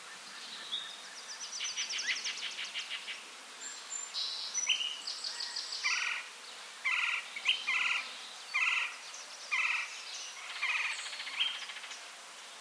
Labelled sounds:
Nutting's Flycatcher (Myiarchus nuttingi)
- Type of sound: call